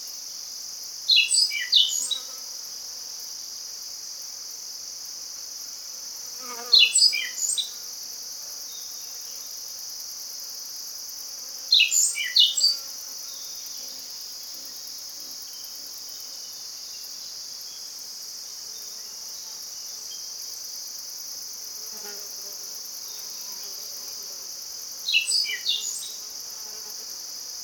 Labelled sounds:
Orange-billed Nightingale-Thrush (Catharus aurantiirostris)
- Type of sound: song